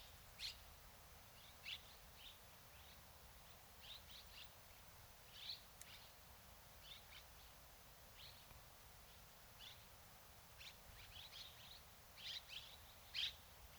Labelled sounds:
Red-rumped Swallow (Cecropis daurica)
- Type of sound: flight call